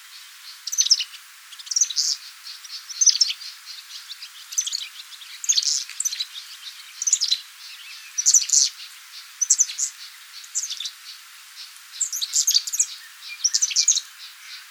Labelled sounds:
Carolina Chickadee (Poecile carolinensis)
- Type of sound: call
- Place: Friedrich Park, San Antonio, Bexar, Texas, United States
- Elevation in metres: 360
- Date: 2011-05-17 10:20
- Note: High pass filtering below 1.5 Khz to remove road noise